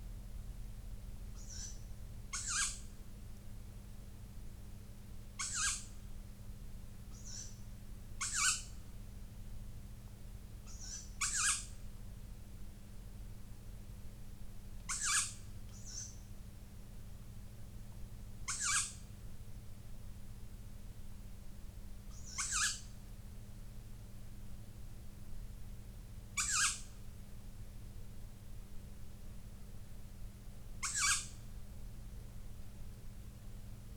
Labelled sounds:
Tawny Owl (Strix aluco)
- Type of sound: call